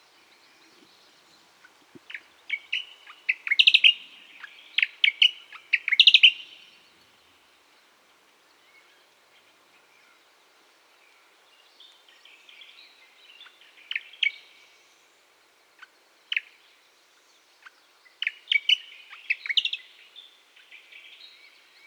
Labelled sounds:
Gray's Grasshopper Warbler (Helopsaltes fasciolatus)
- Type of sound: song
- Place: Bol'shaya Rechka, Irkutsky District, Irkutskaya oblast', Russian Federation
- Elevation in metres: 460
- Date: 2019-06-18 11:00